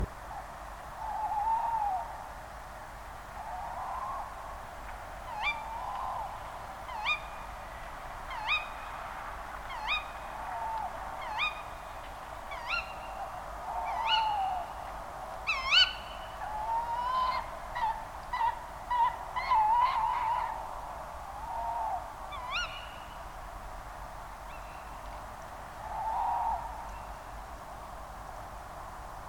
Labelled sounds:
Tawny Owl (Strix aluco)
- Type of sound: song
- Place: Arrondissement d'Orléans (near Chécy), Loiret, Centre-Val de Loire, France
- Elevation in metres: 110
- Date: 2022-03-25 23:30